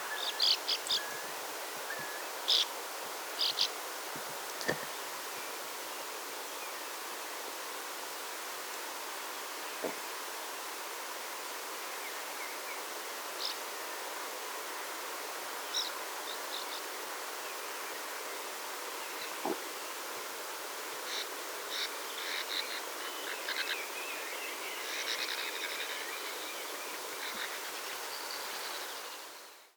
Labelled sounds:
Sand Martin (Riparia riparia)